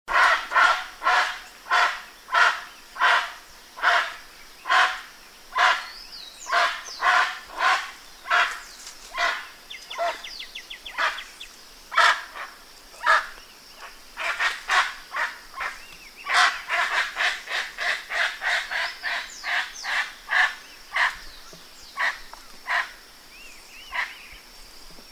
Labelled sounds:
Dusky-legged Guan (Penelope obscura)
- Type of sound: song
- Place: Salseiro, Vidal Ramos, Santa Catarina, Brazil
- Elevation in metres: 440
- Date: 2009-11-02